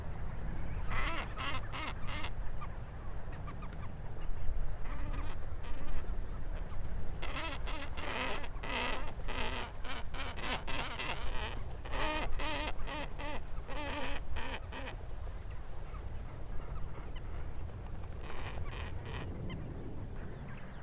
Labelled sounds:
Glossy Ibis (Plegadis falcinellus)
- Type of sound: flight call
- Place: Vila Franca de Xira, Vila Franca de Xira, Lisboa, Portugal
- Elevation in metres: 0
- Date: 2020-02-15 16:00